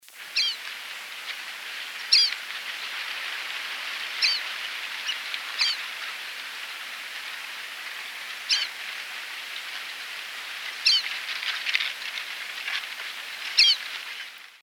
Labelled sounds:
Black-bellied Whistling Duck (Dendrocygna autumnalis)
- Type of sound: call
- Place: Roraima. Rio Uraricoera. Ferry on RR-319, Brazil
- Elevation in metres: 95
- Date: 2001-07-10 12:00